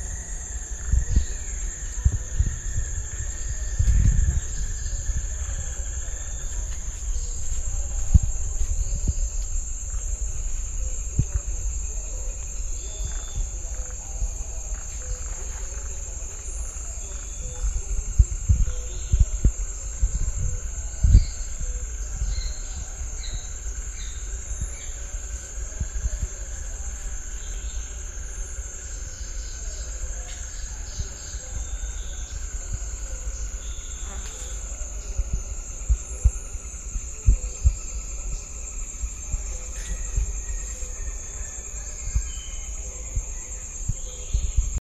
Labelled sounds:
Plain-brown Woodcreeper (Dendrocincla fuliginosa)
- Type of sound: song?
- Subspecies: neglecta
- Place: Allpahuayo-Mishana Reserve, Loreto, Peru
- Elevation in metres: 100
- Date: 2006-10-11 07:30
- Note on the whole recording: Id by Sjoerd Mayer, 99% certain. Bird not seen